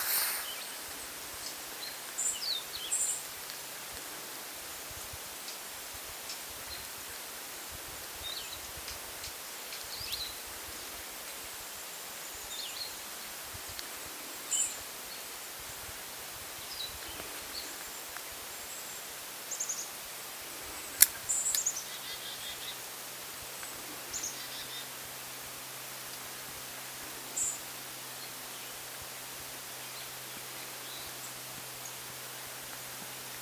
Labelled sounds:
Black-capped Chickadee (Poecile atricapillus)
- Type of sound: song
- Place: Forneys Creek (near Bryson City), Swain County, North Carolina, United States
- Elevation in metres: 1800
- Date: 2015-09-19 07:30